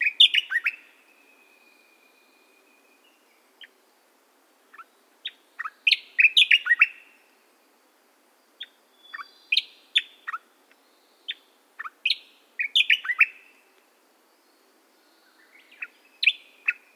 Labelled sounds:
Sakhalin Grasshopper Warbler (Helopsaltes amnicola)
- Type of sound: song